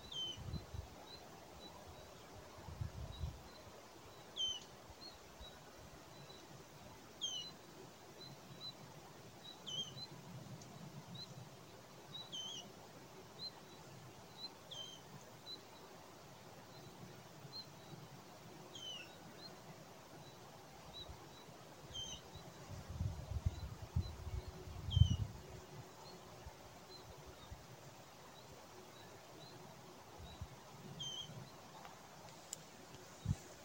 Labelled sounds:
Wood Warbler (Phylloscopus sibilatrix)
- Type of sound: alarm call